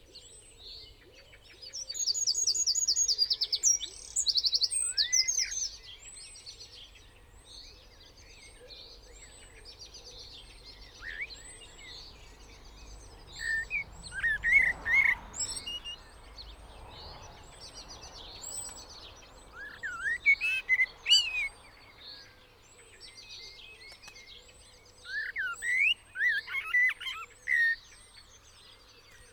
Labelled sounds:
Common Blackbird (Turdus merula)